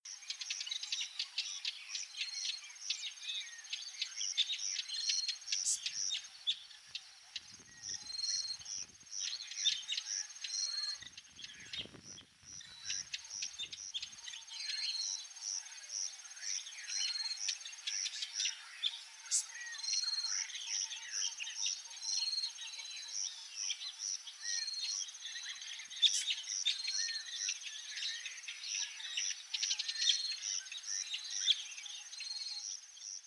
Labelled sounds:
Subalpine Warbler (Sylvia cantillans)
- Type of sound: call
- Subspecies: cantillans
- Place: Ngalou, Palmarin, Fatick, Senegal
- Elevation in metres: 2
- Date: 2015-11-27 08:15